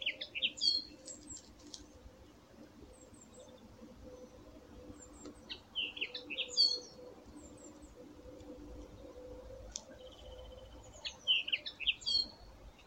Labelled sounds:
Common Linnet (Linaria cannabina)
- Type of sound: song